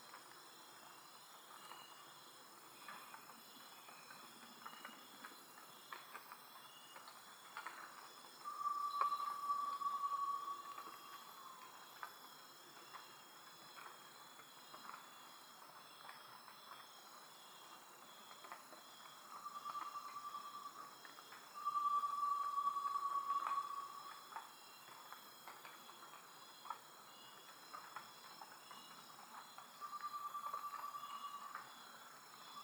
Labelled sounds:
Amazonian Pygmy Owl (Glaucidium hardyi)
- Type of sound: song